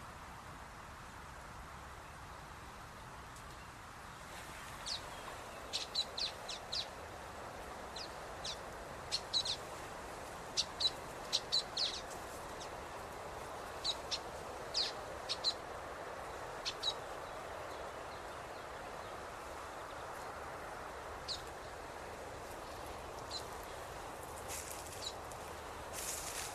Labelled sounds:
Common Waxbill (Estrilda astrild)
- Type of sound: call